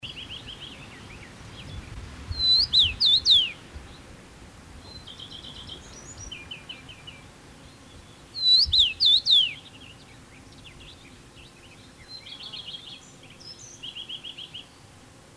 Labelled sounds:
Common Rosefinch (Carpodacus erythrinus)
- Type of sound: song
- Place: Sweden Stenshuvud, Sweden
- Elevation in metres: 16
- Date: 2011-06-07 15:00